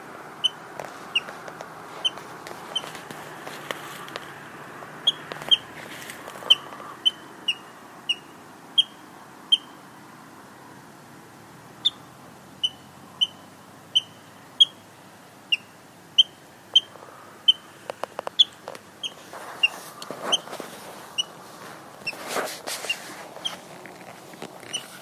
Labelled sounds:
Water Rail (Rallus aquaticus)
- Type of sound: call
- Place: Gmina Rymanów (near Rymanów), krośnieński, Podkarpackie, Poland
- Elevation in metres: 320
- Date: 2020-09-28 16:00
- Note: Zamieszczam oryginał nagrania Lokalizacja: stawy rybne Ptak przez cały czas był w ukryciu (w trzcinach) I am placing the original recording location: fish ponds the bird was hidden all the time (in the reeds)